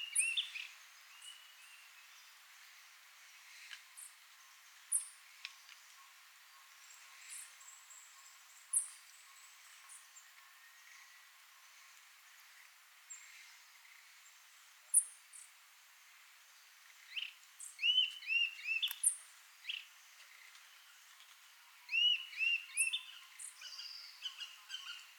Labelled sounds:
Yungas Tyrannulet (Phyllomyias weedeni)